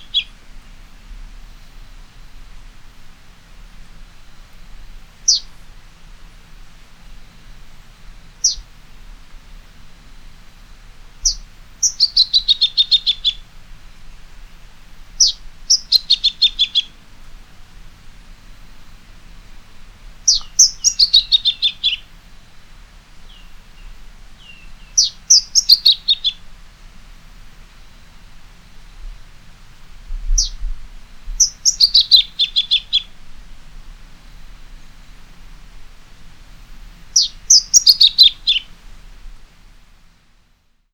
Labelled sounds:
Southern Yellowthroat (Geothlypis velata)
- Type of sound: song